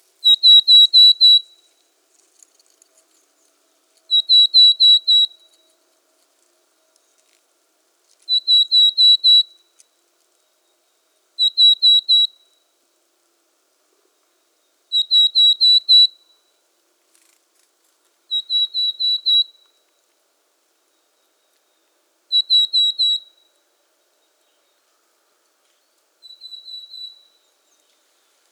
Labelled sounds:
Willow Tit (Poecile montanus)
- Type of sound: song
- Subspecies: salicarius
- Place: Gmina Hańsk (near Wojciechów), włodawski, lubelskie, Poland
- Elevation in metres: 160
- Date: 2019-03-20 09:00